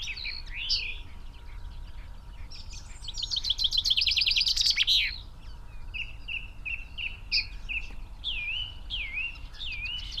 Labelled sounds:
Common Chaffinch (Fringilla coelebs)
- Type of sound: song